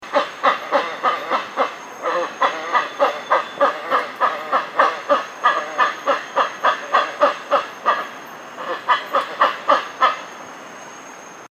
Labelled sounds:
Blyth's Hornbill (Rhyticeros plicatus)
- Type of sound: call
- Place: Batanta Island, Indonesia
- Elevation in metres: 40
- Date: 2009-08-04